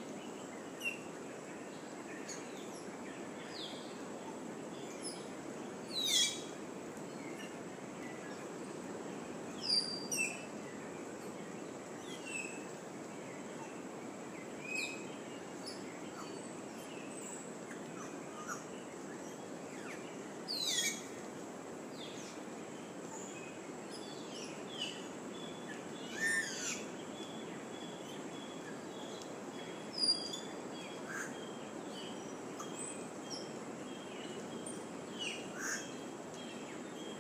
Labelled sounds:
Samoan Starling (Aplonis atrifusca)
- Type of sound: song